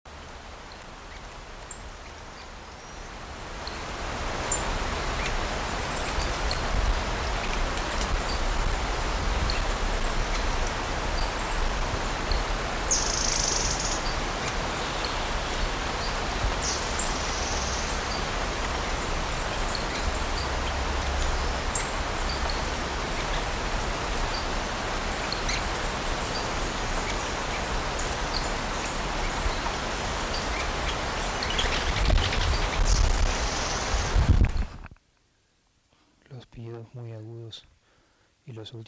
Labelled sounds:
Yellow-vented Woodpecker (Veniliornis dignus)
- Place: Área La Ceja/Toche, Colombia
- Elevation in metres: 2800
- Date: 1998-06-10